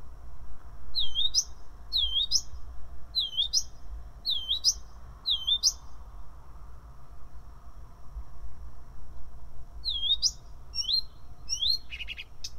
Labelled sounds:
Blyth's Reed Warbler (Acrocephalus dumetorum)